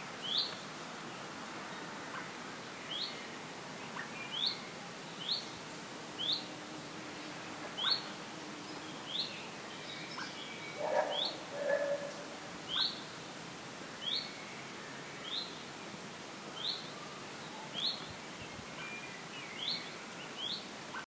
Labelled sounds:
Common Chiffchaff (Phylloscopus collybita)
- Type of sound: alarm call